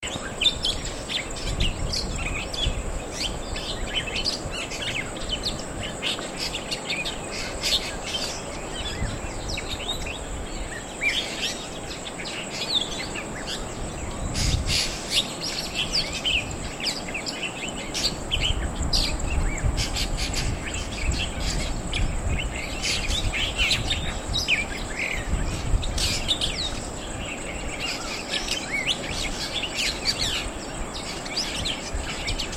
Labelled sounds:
Black-bellied Starling (Notopholia corusca)
- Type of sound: call, song
- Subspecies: corusca
- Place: Sandarusi House, Tiwi, Kwale, South Coast, Kenya
- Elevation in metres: 10
- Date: 2012-10-25 15:00
- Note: Flock of more than 15 birds in a fig tree. Sound of sea waves in background